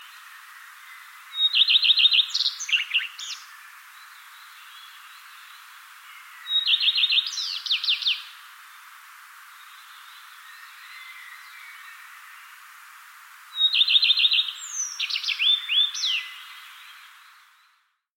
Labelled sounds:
Common Redstart (Phoenicurus phoenicurus)
- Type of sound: song
- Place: Eriz, Thun District, Canton of Bern, Switzerland
- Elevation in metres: 1300
- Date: 2014-05-06 06:30